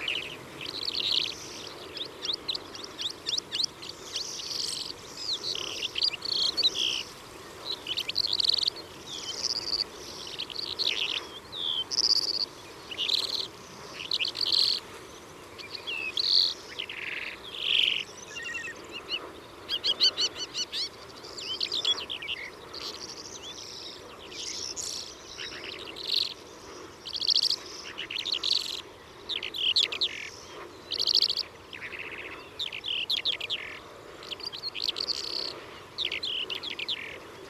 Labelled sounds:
Calandra Lark (Melanocorypha calandra)
- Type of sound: song